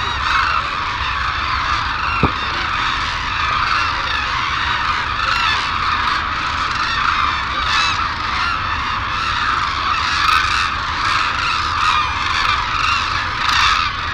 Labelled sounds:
Hooded Crane (Grus monacha)